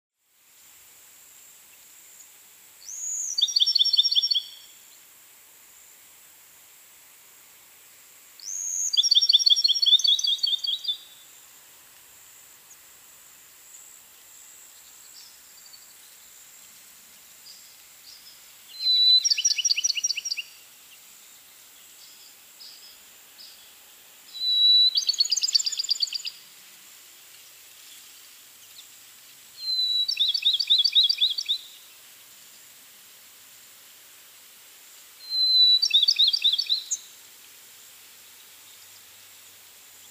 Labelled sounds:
Bachman's Sparrow (Peucaea aestivalis)
- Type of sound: song
- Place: St. Sebastian River Preserve SP, Brevard County, Florida, United States
- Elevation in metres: 10
- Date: 2015-12-24 11:00
- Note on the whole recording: early winter singing on a mildly warm, calm day